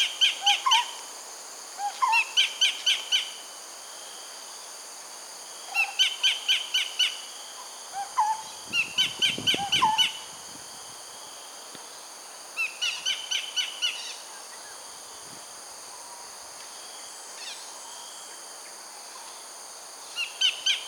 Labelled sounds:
Collared Kingfisher (Todiramphus chloris)